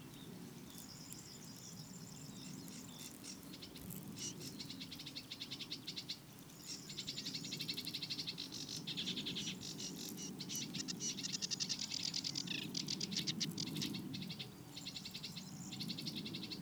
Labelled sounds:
Sedge Warbler (Acrocephalus schoenobaenus)